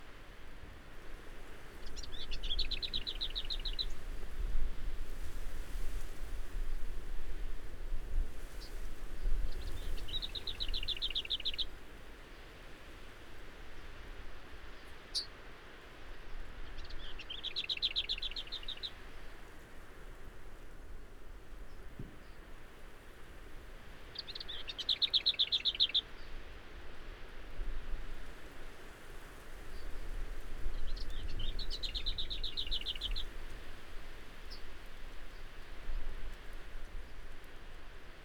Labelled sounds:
Lesser Whitethroat (Curruca curruca)
- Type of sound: song
- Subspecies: curruca
- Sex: male
- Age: adult
- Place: Ryedale District, (near West Lutton), North Yorkshire, England, United Kingdom
- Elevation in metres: 90
- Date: 2020-05-24 08:11